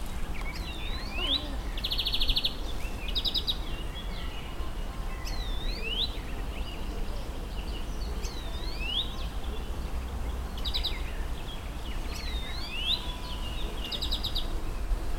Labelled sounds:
European Greenfinch (Chloris chloris)
- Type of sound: call, song
- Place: Verkių seniūnija (near Vilnius), Vilniaus miesto savivaldybė, Vilnius County, Lithuania
- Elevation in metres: 110
- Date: 2014-06-15 15:35